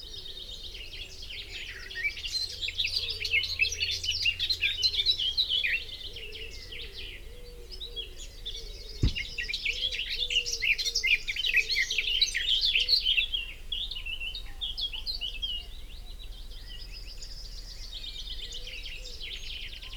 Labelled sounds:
Garden Warbler (Sylvia borin)
- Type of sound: song